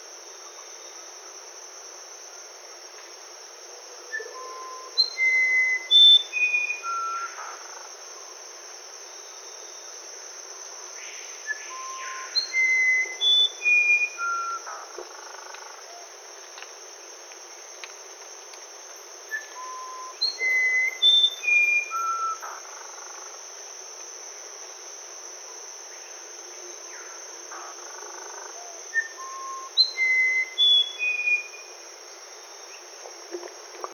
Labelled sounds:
Musician Wren (Cyphorhinus arada)
- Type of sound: song